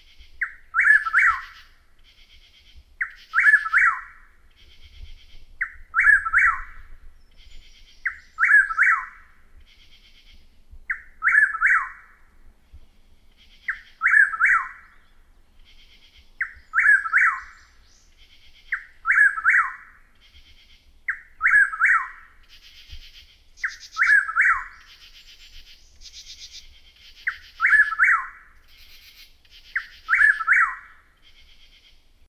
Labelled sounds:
Chuck-will's-widow (Antrostomus carolinensis)
- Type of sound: song